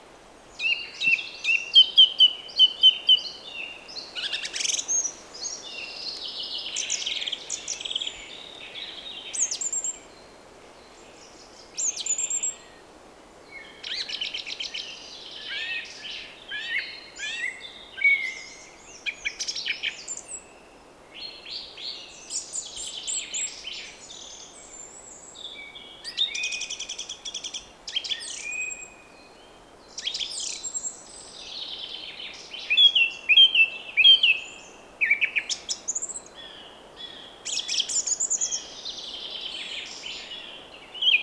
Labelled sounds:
Song Thrush (Turdus philomelos)
- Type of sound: song